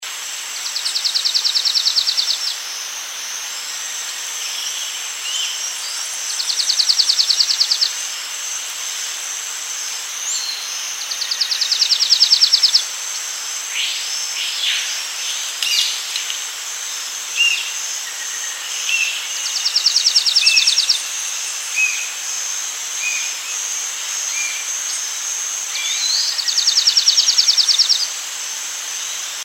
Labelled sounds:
Tooth-billed Wren (Odontorchilus cinereus)
- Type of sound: song
- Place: Cristalino Jungle Lodge, MT, Brazil
- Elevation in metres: 300
- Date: 2006-02-16 10:00
- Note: Song from a bird moving with a mixed flock